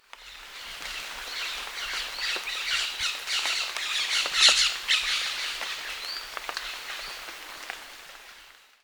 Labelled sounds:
Flame-winged Parakeet (Pyrrhura calliptera)
- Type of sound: flight call
- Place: Finca Buenos Aires, Vereda Los Alpes, Recetor, Casanare, Colombia
- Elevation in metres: 2050
- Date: 2015-04-12 06:20